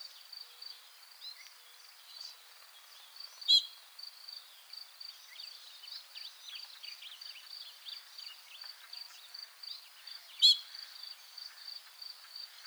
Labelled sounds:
Hooded Oriole (Icterus cucullatus)